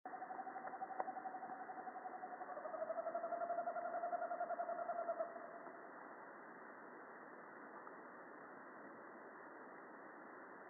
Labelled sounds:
Long-tufted Screech Owl (Megascops sanctaecatarinae)
- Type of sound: song
- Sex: female, male
- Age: adult
- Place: Gobernador Virasoro, Santo Tomé Department, Corrientes, Argentina
- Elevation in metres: 97
- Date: 2022-04-08 19:30
- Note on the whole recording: Esta grabación corresponde a un grupo de tres individuos de Megascops sanctaecatarinae. Pudimos observar dos de los tres individuos presentes en la grabación, los mismos fueron identificados como machos. El tercer individuo fue identificado como hembra por su vocalización aunque no fue observado en este sitio. La grabación no fue amplificada, sin embargo se empleó un filtro de tipo pasabanda entre 240 Hz y 2000 Hz. En el momento de la grabación estuvimos presentes tres personas, Alejandro Bodrati, Hana Londoño y Agostina Juncosa. Esta grabación forma parte de una publicación, Bodrati et al. 2023 (en prensa)